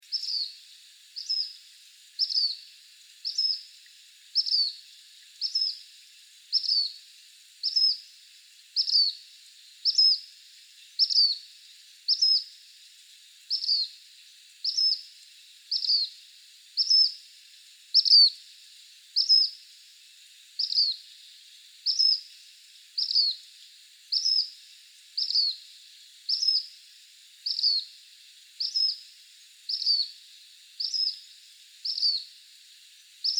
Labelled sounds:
Black Phoebe (Sayornis nigricans)
- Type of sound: dawn song
- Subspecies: semiater
- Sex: male
- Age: adult
- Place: Portal, Arizona, United States
- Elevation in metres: 1400
- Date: 2020-04-15 05:33
- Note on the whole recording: interval altered at 2:36 (better); noisy creek; dawn song by a bird that has been doing dawn song for a month; what is odd to us is that we almost never see it during the day and have never seen a second bird; if there is a mate/nest, it is out of hearing range of this dawn song!?!?; singing from a side limb of a small, dead Arizona Cypress near Cave Creek, about 12m up; flicking its tail up with each stanza